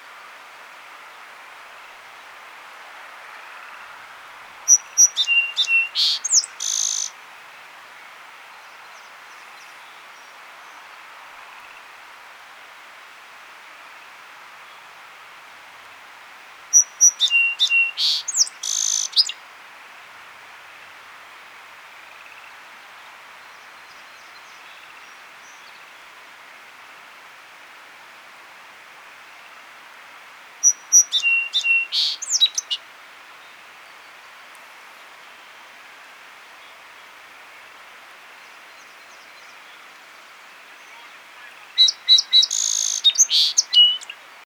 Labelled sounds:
Song Sparrow (Melospiza melodia)
- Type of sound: song